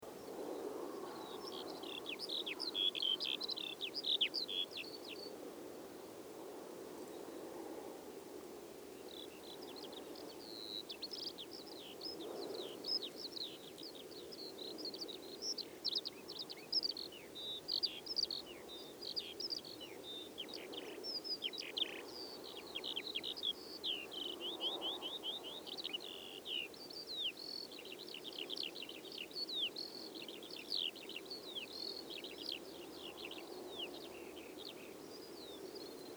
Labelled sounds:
Eurasian Skylark (Alauda arvensis)
- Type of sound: song
- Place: Cortes do Meio, Covilhã, Castelo Branco, Portugal
- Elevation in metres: 1600
- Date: 2014-05-18 10:00